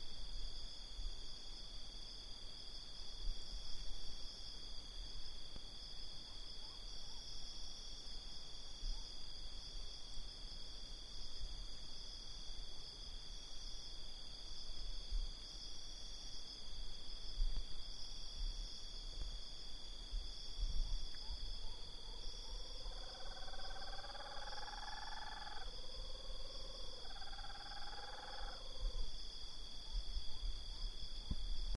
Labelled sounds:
West Peruvian Screech Owl (Megascops roboratus)
- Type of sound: begging call